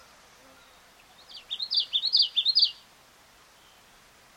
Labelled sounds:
Common Yellowthroat (Geothlypis trichas)
- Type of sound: song
- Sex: male
- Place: Foam Lake No. 276 (near Margo), Division No. 10, Saskatchewan, Canada
- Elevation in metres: 550
- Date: 2014-06-13 08:30
- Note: COYE singing from low shrub. Same individual as XC191988. Recorded with Sennheiser ME66/K6 and Olympus LS-14. Modifications: HPF 800